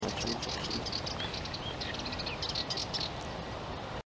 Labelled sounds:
Sardinian Warbler (Curruca melanocephala)
- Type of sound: song
- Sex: male
- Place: Sassenage, Isère, Auvergne-Rhône-Alpes, France
- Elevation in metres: 200
- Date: 2021-04-13 13:30